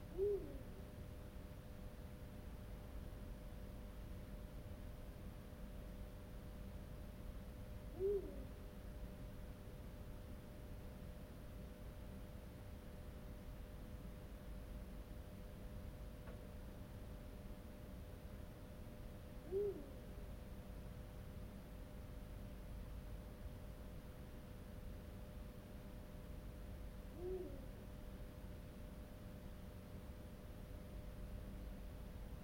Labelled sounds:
Eurasian Eagle-Owl (Bubo bubo)
- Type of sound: call